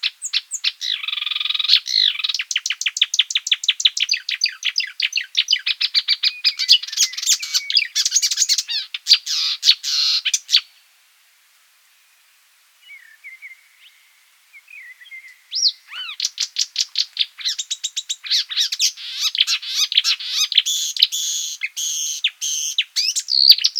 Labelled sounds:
Marsh Warbler (Acrocephalus palustris)
- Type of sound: song